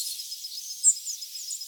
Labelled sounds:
Field Sparrow (Spizella pusilla)
- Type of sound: flight call
- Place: Ernest Oros Nature Preserve, Avenel, New Jersey, United States
- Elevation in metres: 0
- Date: 2021-10-30 08:00